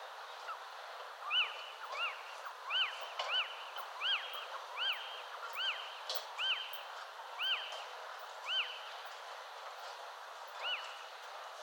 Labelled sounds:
Little Owl (Athene noctua)
- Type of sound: call
- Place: Arrondissement de Compiègne (near Candor), Oise, Hauts-de-France, France
- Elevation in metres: 70
- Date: 2022-08-13 03:16
- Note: Nocmig : enregistreur Zoom H5, micros omnidirectionnels (stéréo), high pass filter 500 Hz Habitat : village, openfields, boisements